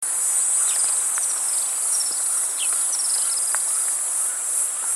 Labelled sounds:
Little Swift (Apus affinis)
- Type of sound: flight call
- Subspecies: theresae
- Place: Benfontijn Gamereserve, Lejweleputswa, Free State, South Africa
- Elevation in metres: 1200
- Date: 2013-01-09